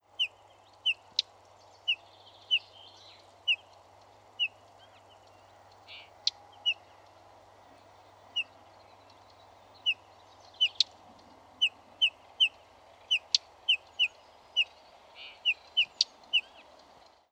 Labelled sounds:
Whinchat (Saxicola rubetra)
- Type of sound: alarm call
- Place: Ekmans, Umeå, Västerbottens län, Sweden
- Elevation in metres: 10
- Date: 2019-06-25 10:00